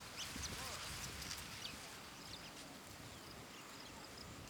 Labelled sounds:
Arabian Golden Sparrow (Passer euchlorus)
- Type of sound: call, flight call
- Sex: female, male
- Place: القمري, ضمد, منطقة جازان, Saudi Arabia
- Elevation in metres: 80
- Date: 2023-10-09 16:00